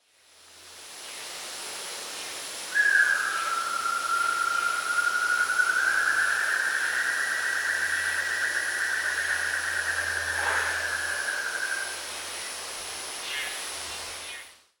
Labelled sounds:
Banded Broadbill (Eurylaimus javanicus)
- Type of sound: song
- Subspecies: pallidus
- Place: Fraser's Hill, Pahang, Malaysia
- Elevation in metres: 1200
- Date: 2012-10-24 08:00